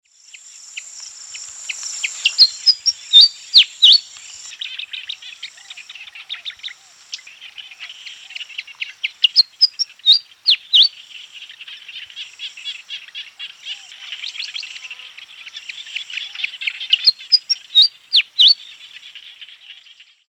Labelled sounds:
Malaysian Pied Fantail (Rhipidura javanica)
- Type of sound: song
- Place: Kratie, Cambodia
- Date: 2002-03-21